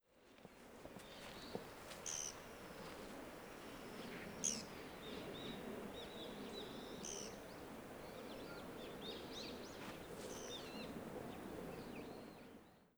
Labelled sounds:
Japanese Pygmy Woodpecker (Yungipicus kizuki)
- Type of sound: call, flight call
- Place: Jeonju-Gyeonggijeon, South Korea
- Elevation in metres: 50
- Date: 2023-02-15 10:00